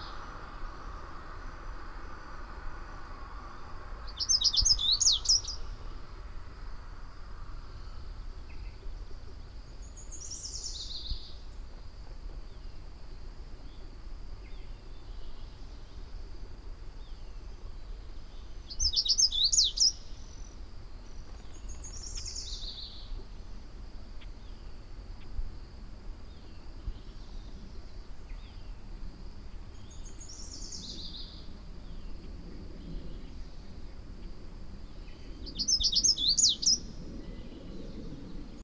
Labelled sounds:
Lazuli Bunting (Passerina amoena)
- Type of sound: song